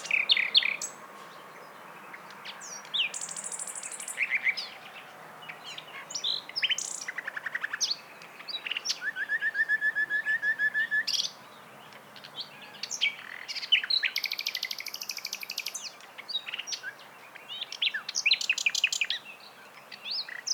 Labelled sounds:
Common Nightingale (Luscinia megarhynchos)
- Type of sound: song